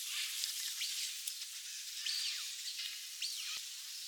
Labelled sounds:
Bare-faced Curassow (Crax fasciolata)
- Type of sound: call
- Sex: male
- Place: C.R.A.S., Campo Grande, Mato Grosso do Sul, Brazil
- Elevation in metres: 600
- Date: 2017-04-06 08:30
- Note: Recording edited. Free-ranging bird acting tame near animal cages at Wildlife Rehabilitation Center